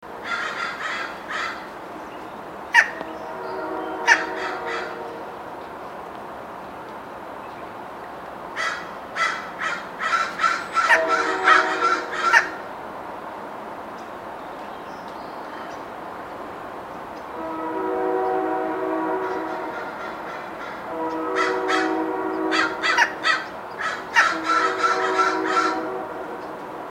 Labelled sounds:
American Crow (Corvus brachyrhynchos)
- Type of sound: call
- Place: 2310 North Wygant Street, North Portland, Multnomah County, Oregon, United States
- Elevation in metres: 60
- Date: 2018-12-28 09:25